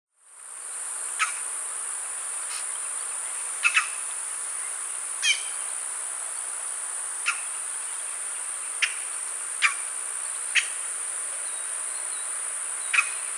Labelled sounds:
Great-tailed Grackle (Quiscalus mexicanus)
- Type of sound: call, song
- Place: Louisiana (near Port Allen), West Baton Rouge Parish, Louisiana, United States
- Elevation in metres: 0
- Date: 2017-02-26 12:30
- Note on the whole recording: Natural vocalizations from a flock of 40 or so birds perched in a ribbon of trees along crawfish ponds. Mic was pointed at a Q. mexicanus, but I am not sure all vocalizations are from that species, as there were Q. major in flock